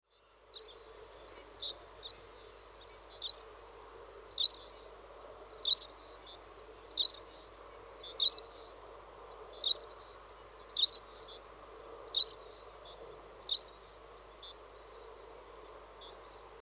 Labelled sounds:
Berthelot's Pipit (Anthus berthelotii)
- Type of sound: song
- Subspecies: berthelotii
- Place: Isla de Lanzarote (near Teguise), Las Palmas, Canary Islands, Spain
- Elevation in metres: 80
- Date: 2003-03-18 09:00